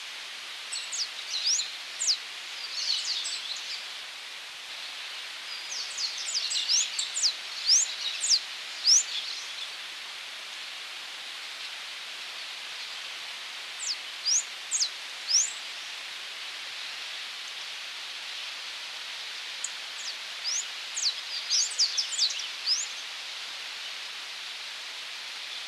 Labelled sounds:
Blue-and-yellow Tanager (Rauenia bonariensis)
- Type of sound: subsong